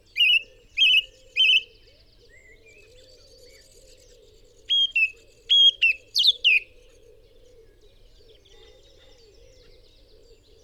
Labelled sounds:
Song Thrush (Turdus philomelos)
- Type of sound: song
- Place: Ryedale District (near Helperthorpe), North Yorkshire, England, United Kingdom
- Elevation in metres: 80
- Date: 2017-06-16 05:35